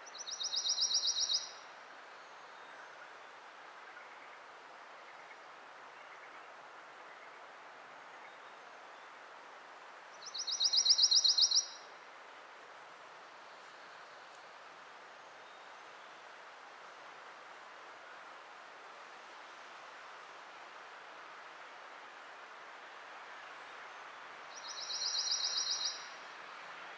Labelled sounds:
Pine Warbler (Setophaga pinus)
- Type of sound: song